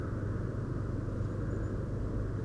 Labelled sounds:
Common Firecrest (Regulus ignicapilla)
- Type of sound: nocturnal flight call
- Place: Saint-Junien, Haute-Vienne, Nouvelle-Aquitaine, France
- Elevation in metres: 220
- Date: 2022-03-24 23:16